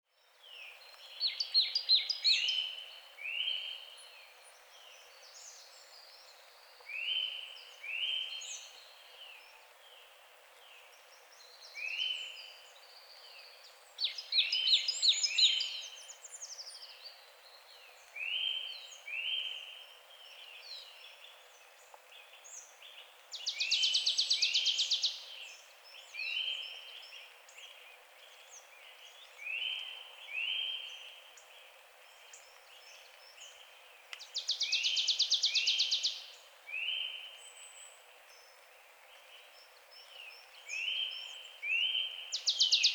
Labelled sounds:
Marsh Tit (Poecile palustris)
- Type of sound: song
- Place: Gmina Iłowo-Osada (near Iłowo-Osada), Działdowo County, Warmian-Masurian Voivodeship, Poland
- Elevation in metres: 170
- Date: 2014-03-22 10:00